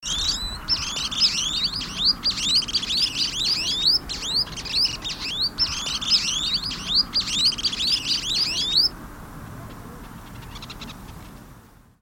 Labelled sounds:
Brown Jacamar (Brachygalba lugubris)
- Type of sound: song
- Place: La Gran Sabana, Bolívar, Venezuela
- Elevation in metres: 1200
- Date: 2015-02-10 00:00